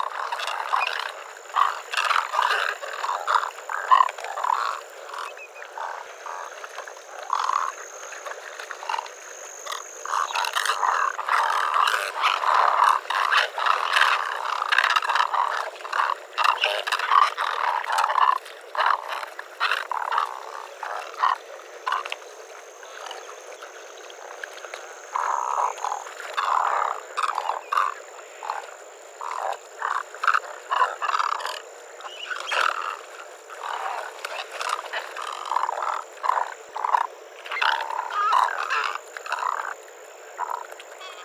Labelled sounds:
Great Egret (Ardea alba)
- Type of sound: call